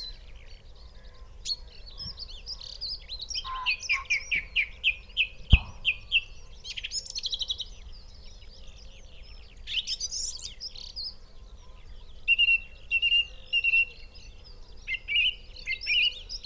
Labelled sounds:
Song Thrush (Turdus philomelos)
- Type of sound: song